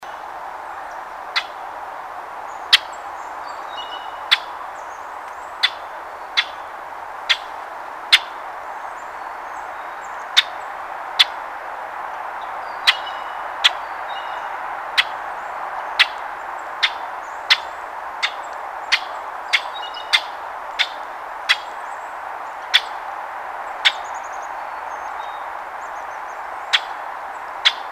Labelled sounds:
Rusty Blackbird (Euphagus carolinus)
- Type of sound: call
- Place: Valley Forge National Historic Park (near Phoenixville), Montgomery, Pennsylvania, United States
- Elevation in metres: 20
- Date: 2014-03-16 09:23
- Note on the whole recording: check call